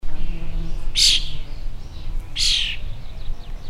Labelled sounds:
Common Starling (Sturnus vulgaris)
- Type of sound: call
- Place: Białowieża, Podlaskie Voivodeship, Poland
- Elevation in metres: 150
- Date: 2013-05-31 16:30